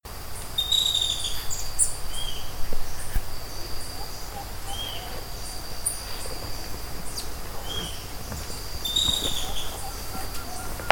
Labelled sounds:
Scale-crested Pygmy Tyrant (Lophotriccus pileatus)
- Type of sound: masl approx song
- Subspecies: luteiventris
- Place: El Copal Reserve, Costa Rica
- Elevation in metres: 1000
- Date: 2020-03-12 08:00